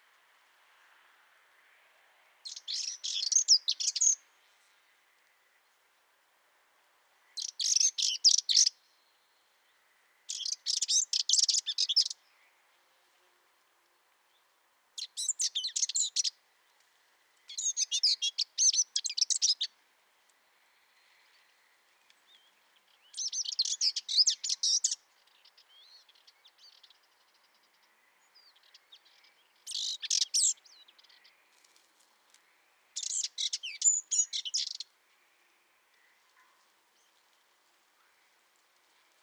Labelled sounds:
Moltoni's Warbler (Curruca subalpina)
- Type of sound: song